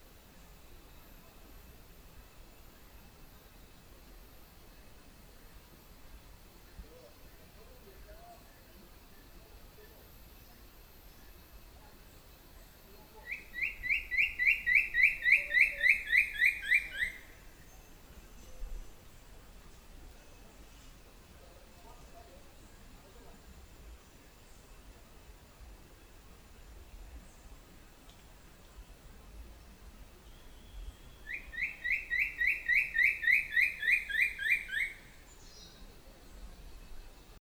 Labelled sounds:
Cocoa Woodcreeper (Xiphorhynchus susurrans)
- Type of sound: song